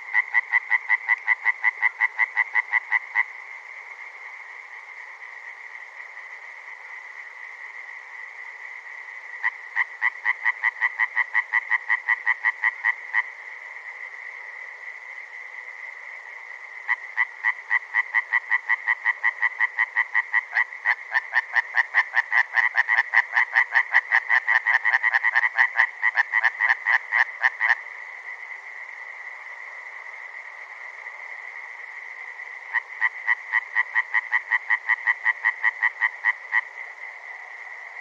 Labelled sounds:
Common Tree Frog (Hyla arborea)
- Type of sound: advertisement call